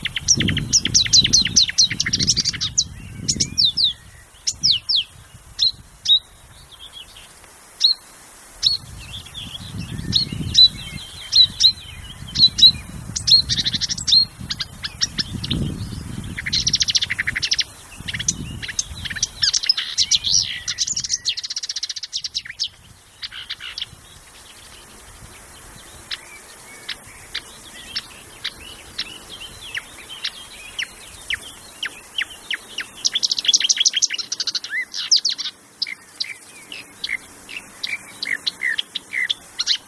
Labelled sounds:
Marsh Warbler (Acrocephalus palustris)
- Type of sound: song